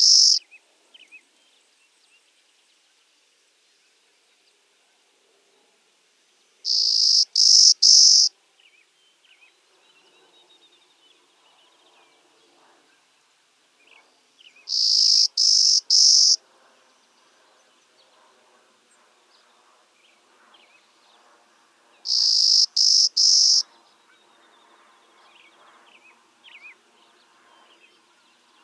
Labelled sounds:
Clay-colored Sparrow (Spizella pallida)
- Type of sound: song